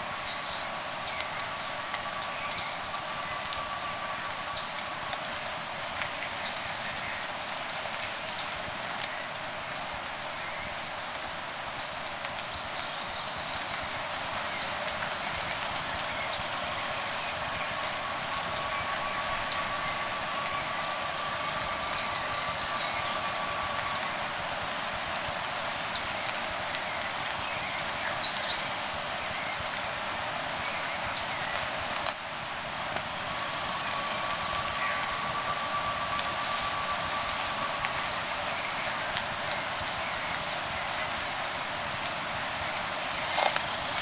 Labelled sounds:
Ochre-collared Piculet (Picumnus temminckii)
- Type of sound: song